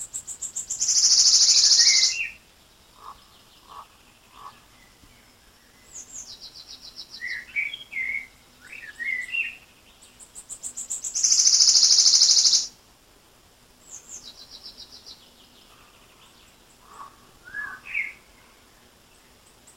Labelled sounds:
Wood Warbler (Phylloscopus sibilatrix)